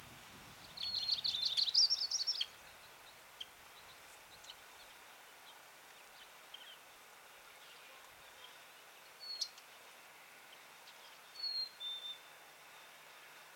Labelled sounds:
Audubon's Warbler (Setophaga auduboni)
- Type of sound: call, song
- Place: Lafayette, Boulder County, Colorado, United States
- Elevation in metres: 1600
- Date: 2018-04-14 08:13